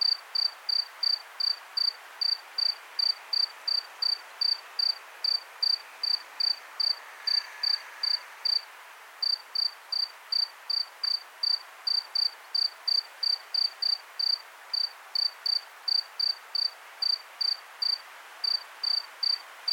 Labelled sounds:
Two-spotted Cricket (Gryllus bimaculatus)
- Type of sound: courtship song